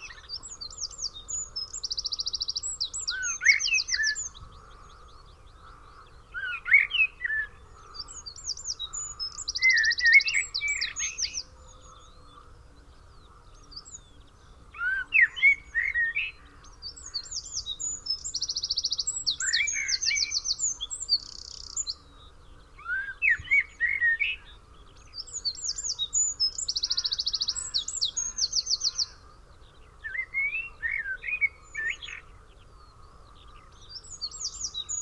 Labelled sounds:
Common Blackbird (Turdus merula)
- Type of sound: song